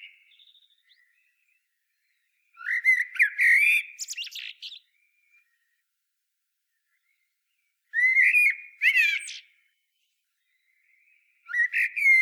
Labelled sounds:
Common Blackbird (Turdus merula)
- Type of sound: song